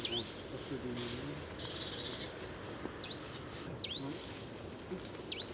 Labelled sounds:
Pallas's Leaf Warbler (Phylloscopus proregulus)
- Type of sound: call
- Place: Arrondissement Gent (near Destelbergen), Oost-Vlaanderen, Vlaams Gewest, Belgium
- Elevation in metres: 10
- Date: 2022-09-12 10:00
- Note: Some gaps between calls cut. Vagrant foraging while following several tits. Found In the same urban park of one Hume's Leaf Warbler (XC820355). To find one rarity needs to be lucky but two rarities sometime in the same tree is exceptional